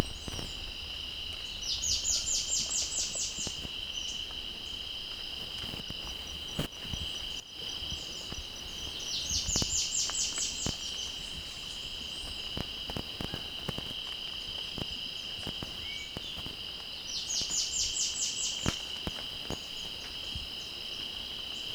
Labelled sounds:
Rufescent Antshrike (Thamnistes rufescens)
- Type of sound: song
- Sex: male
- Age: adult
- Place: Plataforma, San Martin, Peru
- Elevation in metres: 1600
- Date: 2022-11-10 07:00